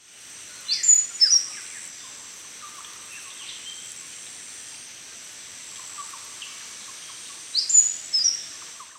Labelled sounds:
Mistletoebird (Dicaeum hirundinaceum)
- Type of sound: call
- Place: Daintree National Park (near Noah), Queensland, Australia
- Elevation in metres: 120
- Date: 2013-11-02 08:00